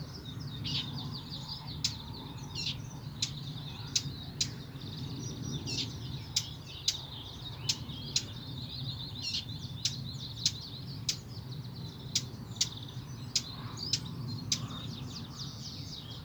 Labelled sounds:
Eurasian Blackcap (Sylvia atricapilla)
- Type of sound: call